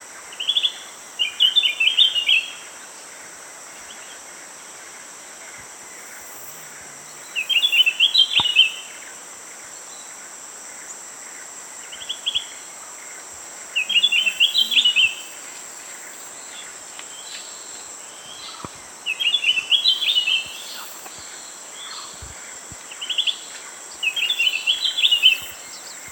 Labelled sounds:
Spectacled Bulbul (Ixodia erythropthalmos)
- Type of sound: song
- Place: Poring Hot Springs, Sabah, Borneo, Malaysia
- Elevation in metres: 800
- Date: 2009-07-28 11:27
- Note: not identified in the field - Puff-backed Bulbul indicated first, but as it turns out, this is a Spectacled Bulbul song (thanks to Marcus Braun!)